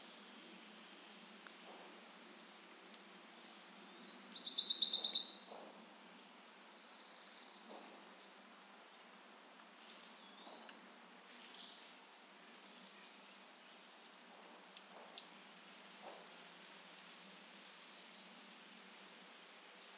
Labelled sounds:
Cerulean Warbler (Setophaga cerulea)